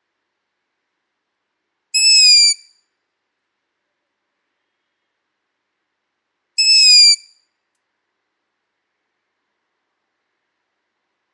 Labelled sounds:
Long-eared Owl (Asio otus)
- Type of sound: begging call